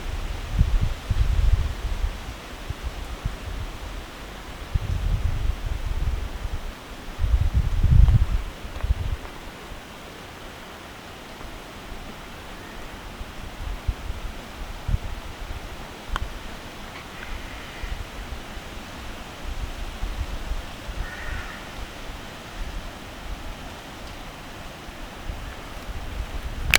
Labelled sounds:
Marquesan Imperial Pigeon (Ducula galeata)
- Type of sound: call